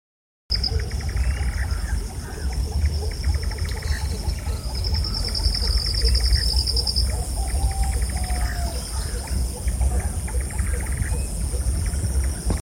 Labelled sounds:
Indian Nightjar (Caprimulgus asiaticus)
- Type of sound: call, flight call
- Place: Thailavaram, Kanchipuram, Tamil Nadu, India
- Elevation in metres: 50
- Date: 2017-10-10 05:30